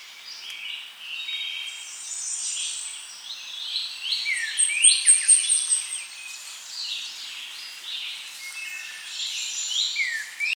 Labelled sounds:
Blackpoll Warbler (Setophaga striata)
- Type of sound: song